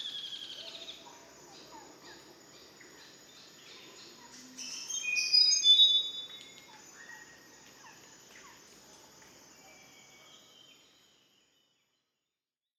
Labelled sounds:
Black Thicket Fantail (Rhipidura maculipectus)
- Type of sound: song